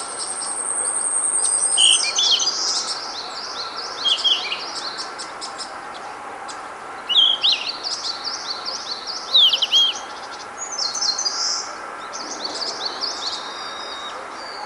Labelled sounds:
Yellow-rumped Flycatcher (Ficedula zanthopygia)
- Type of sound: song